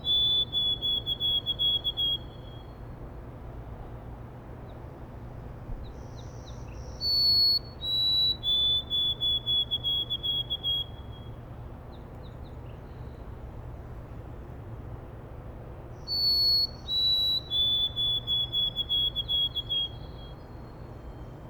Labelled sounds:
White-throated Sparrow (Zonotrichia albicollis)
- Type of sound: song